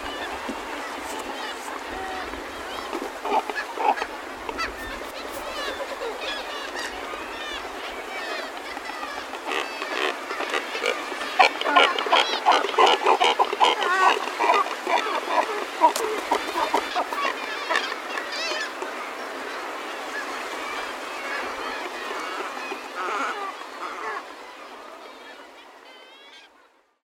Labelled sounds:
European Shag (Gulosus aristotelis)
- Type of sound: call